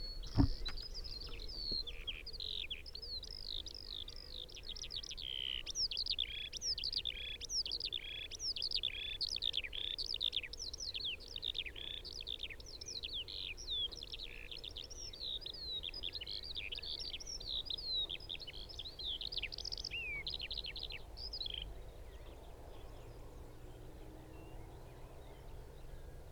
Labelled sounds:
Eurasian Skylark (Alauda arvensis)
- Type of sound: song
- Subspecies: arvensis
- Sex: male
- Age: adult
- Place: Ryedale District, (near West Lutton), North Yorkshire, England, United Kingdom
- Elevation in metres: 90
- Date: 2021-05-13 06:52
- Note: Skylark song ... dpa 4060s in a parabolic to MixPre3 ... background noise